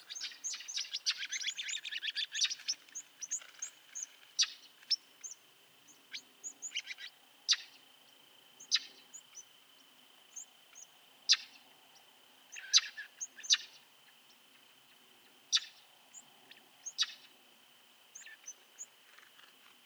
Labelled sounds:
Curve-billed Thrasher (Toxostoma curvirostre)
- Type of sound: call